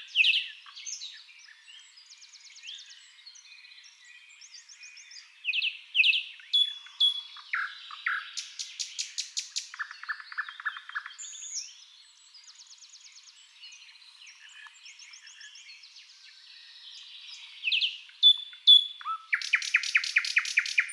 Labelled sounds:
Thrush Nightingale (Luscinia luscinia)
- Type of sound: song